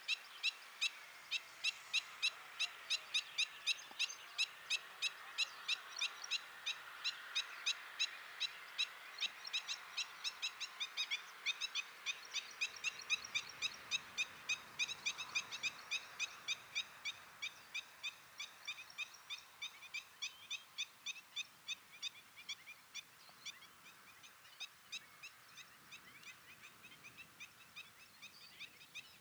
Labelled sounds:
Black-winged Stilt (Himantopus himantopus)
- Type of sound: call